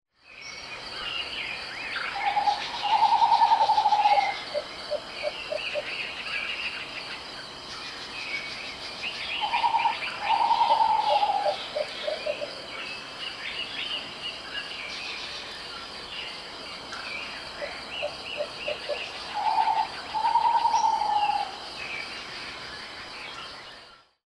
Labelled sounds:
Western Screech Owl (Megascops kennicottii)
- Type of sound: call, song
- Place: by bridge on Bridge Road, Tubac, Arizona, United States
- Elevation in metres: 1000
- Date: 2019-07-26 04:56